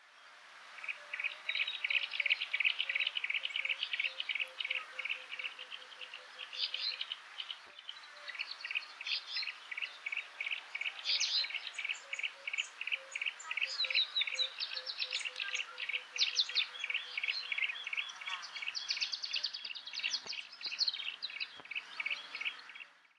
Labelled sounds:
Grey-backed Camaroptera (Camaroptera brevicaudata)
- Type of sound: song
- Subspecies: aschani
- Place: Nairobi National Park, Nairobi County, Kenya
- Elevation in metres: 1600
- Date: 2023-04-30 10:45